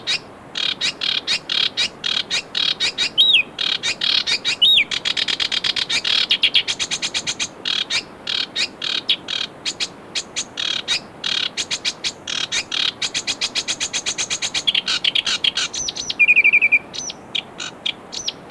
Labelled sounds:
Marsh Warbler (Acrocephalus palustris)
- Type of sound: song